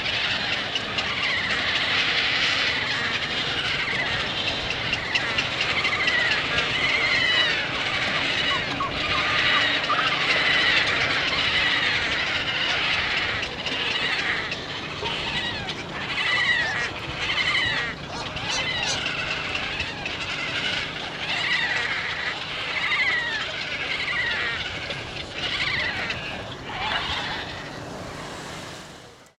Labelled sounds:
Painted Stork (Mycteria leucocephala)